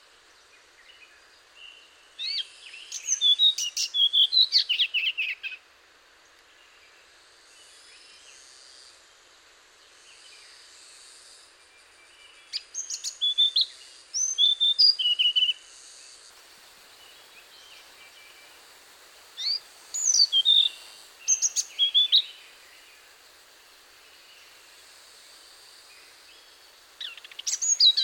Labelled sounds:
Hainan Blue Flycatcher (Cyornis hainanus)
- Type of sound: song